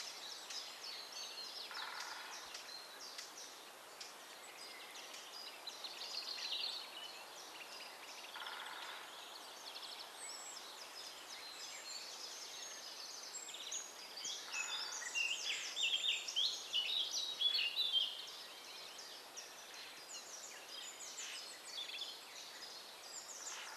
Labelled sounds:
Lesser Redpoll (Acanthis cabaret)